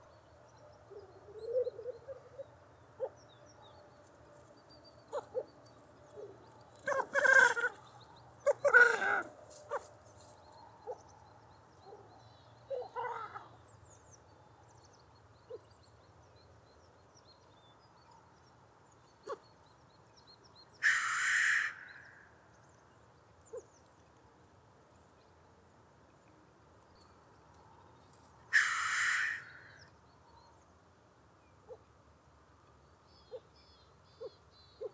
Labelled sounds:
Black Grouse (Lyrurus tetrix)
- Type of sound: song